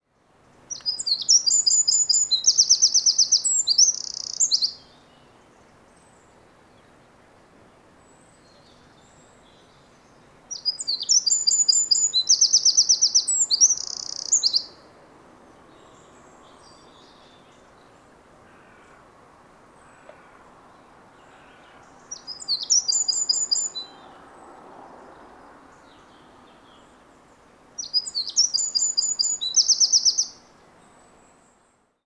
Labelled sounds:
Eurasian Wren (Troglodytes troglodytes)
- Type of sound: song
- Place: Cordes-sur-Ciel, Tarn, Occitanie, France
- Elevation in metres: 260
- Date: 2017-02-16 08:20